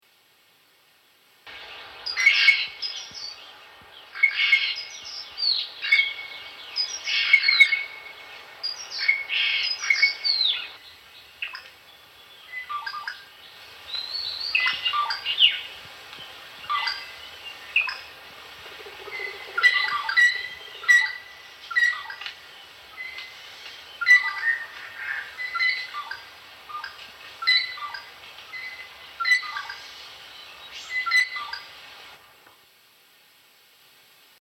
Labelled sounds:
Collared Treepie (Dendrocitta frontalis)
- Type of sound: song
- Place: Digboi, Assam, India